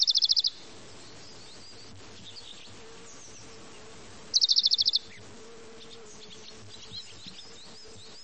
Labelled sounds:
Eastern Bonelli's Warbler (Phylloscopus orientalis)
- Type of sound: song
- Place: Akseki, Antalya, Turkey
- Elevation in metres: 1000
- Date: 2001-06-02 09:30